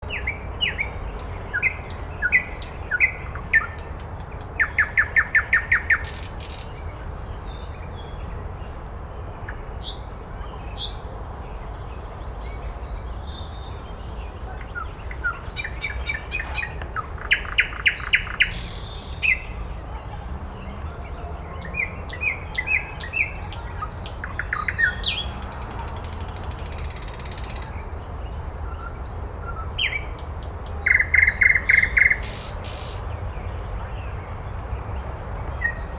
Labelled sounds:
Thrush Nightingale (Luscinia luscinia)
- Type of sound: song
- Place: Botanicheskiy sad (near Cheboksary), Gorod Cheboksary, Chuvashia Republic, Russian Federation
- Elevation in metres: 180
- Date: 2019-05-31 08:30